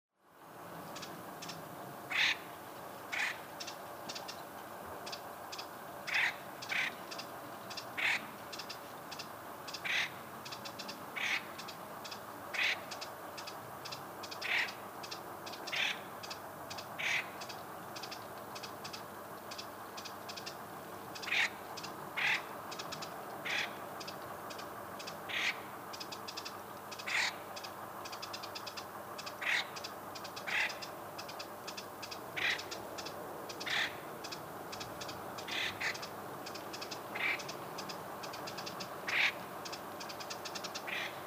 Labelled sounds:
Acorn Woodpecker (Melanerpes formicivorus)
- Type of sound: call
- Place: Portal, Arizona, United States
- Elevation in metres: 1500
- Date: 2012-02-07 14:26